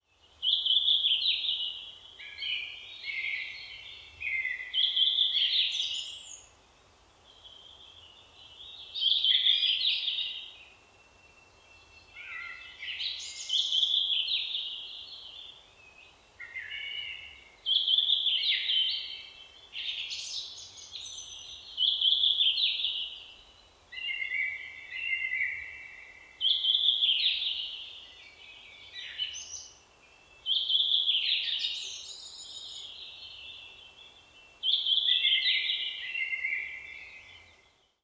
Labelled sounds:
Red-flanked Bluetail (Tarsiger cyanurus)
- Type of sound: song
- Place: Gorod Severoural'sk, Sverdlovskaya oblast', Russian Federation
- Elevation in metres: 300
- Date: 2018-06-13 05:00